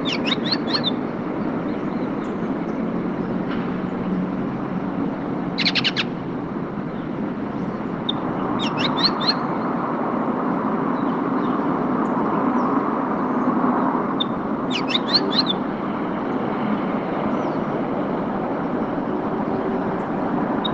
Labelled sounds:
Carib Grackle (Quiscalus lugubris)